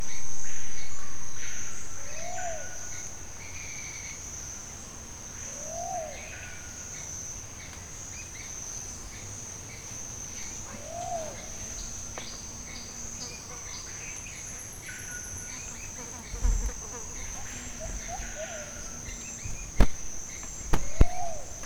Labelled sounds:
Ruddy Pigeon (Patagioenas subvinacea)
- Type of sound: song
- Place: Anavilhanas Archipelago, Brazil
- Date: 2009-04-04
- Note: track T1903. Certainty: 95%